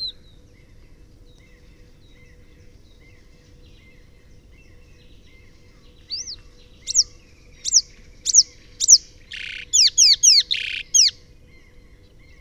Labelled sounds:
Marsh Warbler (Acrocephalus palustris)
- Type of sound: song